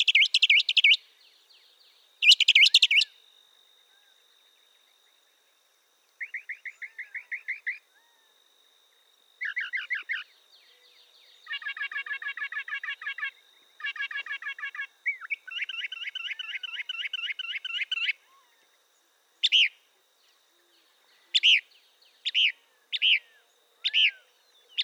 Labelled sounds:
Northern Mockingbird (Mimus polyglottos)
- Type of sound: song